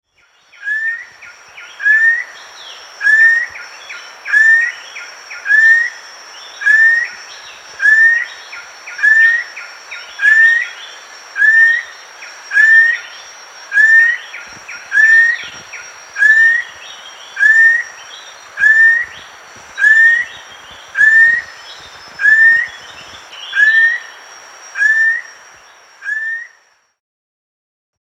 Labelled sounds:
Rufous-collared Kingfisher (Actenoides concretus)
- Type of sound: song
- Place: Taman Negara, Pahang, Malaysia